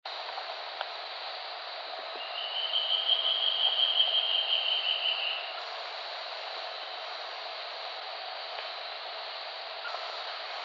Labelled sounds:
Black-faced Antbird (Myrmoborus myotherinus)
- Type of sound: song
- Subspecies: elegans
- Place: PNN Amacaycau, Leticia, Amazonas, Colombia
- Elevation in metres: 110